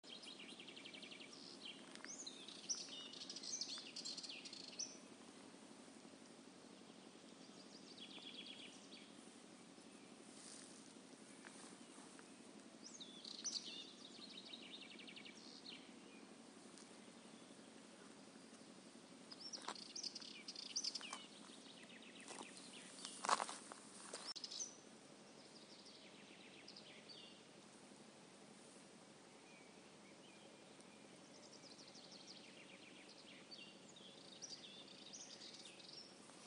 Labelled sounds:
Eastern Subalpine Warbler (Curruca cantillans)
- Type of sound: song
- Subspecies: albistriata
- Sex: male
- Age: adult
- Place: Ayvalık, Balıkesir, Turkey
- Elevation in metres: 20
- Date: 2020-05-14 12:00